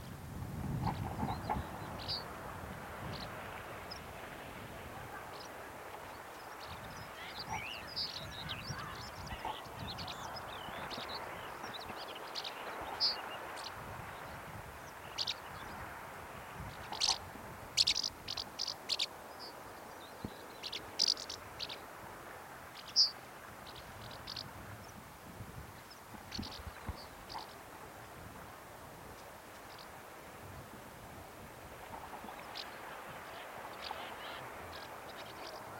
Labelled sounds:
Common House Martin (Delichon urbicum)